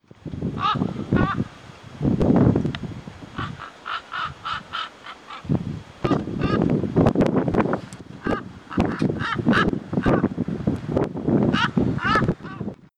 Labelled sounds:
Northern Raven (Corvus corax)
- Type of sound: call
- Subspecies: tingitanus
- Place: San Nicolas, Comarca Oeste, Las Palmas, Gran Canaria, Canary Islands, Spain
- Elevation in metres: 0
- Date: 2014-09-05 14:30